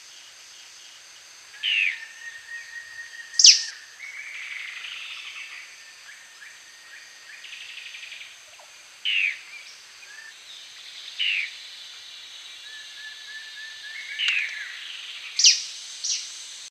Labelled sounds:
Dusky-throated Antshrike (Thamnomanes ardesiacus)
- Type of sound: call